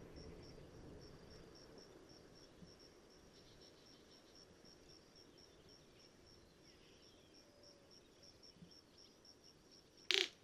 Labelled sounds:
Greater Roadrunner (Geococcyx californianus)
- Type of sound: bill rattle